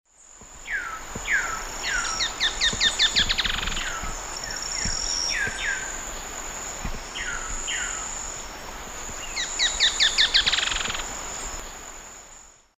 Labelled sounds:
Parker's Spinetail (Cranioleuca vulpecula)
- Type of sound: song
- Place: Orellana: river island at Añangu, Ecuador
- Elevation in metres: 220